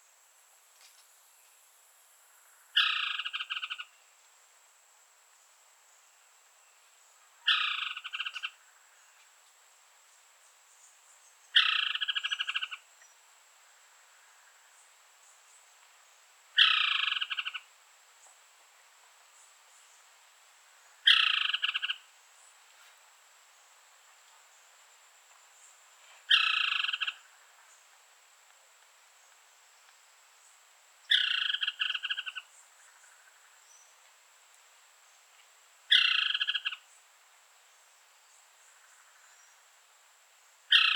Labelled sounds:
Collared Trogon (Trogon collaris)
- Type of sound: call